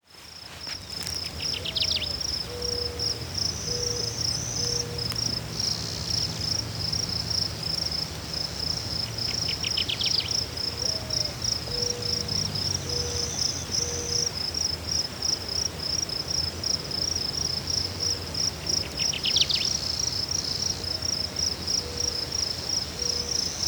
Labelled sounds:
Kirtland's Warbler (Setophaga kirtlandii)
- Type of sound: song
- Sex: male
- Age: adult
- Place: 17th Ave, Adams County, Wisconsin, United States
- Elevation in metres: 300
- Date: 2023-06-21 06:32
- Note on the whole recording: Natural vocalization for banded bird on territory. Note a second male singing as well. Singing from inside a pine tree